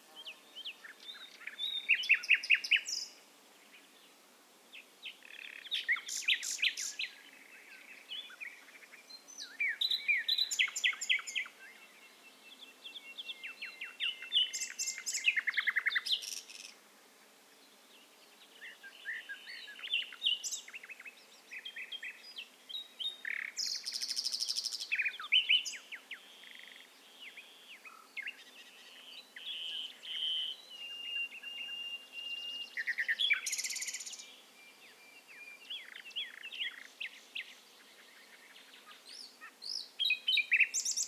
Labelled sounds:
Common Nightingale (Luscinia megarhynchos)
- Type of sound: song